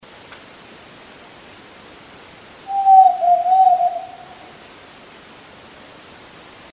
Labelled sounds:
Yellow-legged Tinamou (Crypturellus noctivagus)
- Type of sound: song
- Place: Marliéria, Minas Gerais - Parque Estadual do Rio Doce, Brazil
- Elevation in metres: 260
- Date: 2016-04-19 08:46